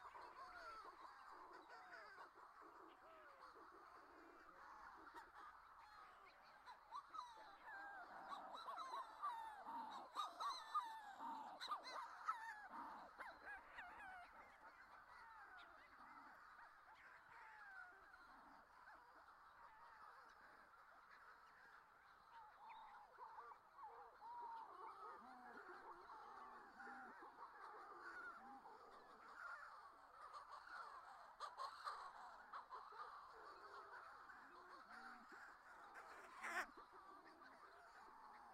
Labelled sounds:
Manx Shearwater (Puffinus puffinus)
- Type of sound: call